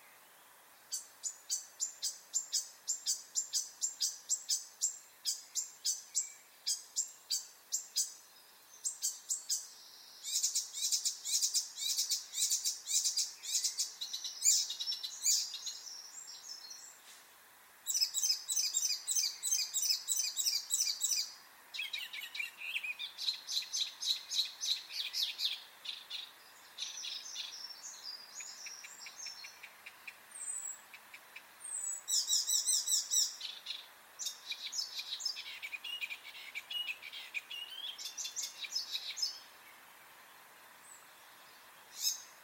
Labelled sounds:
Icterine Warbler (Hippolais icterina)
- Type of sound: song